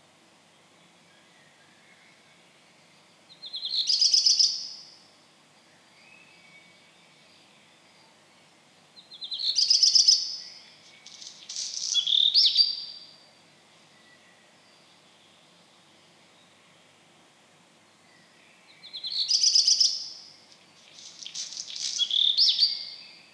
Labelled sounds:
Black Redstart (Phoenicurus ochruros)
- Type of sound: nocturnal flight call